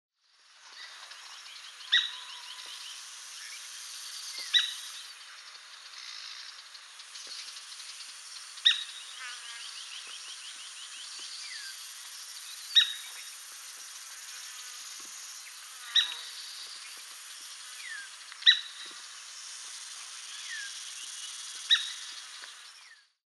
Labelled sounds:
Streak-throated Woodpecker (Picus xanthopygaeus)
- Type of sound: call
- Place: Manas National Park, Assam, India
- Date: 2018-04-09 10:00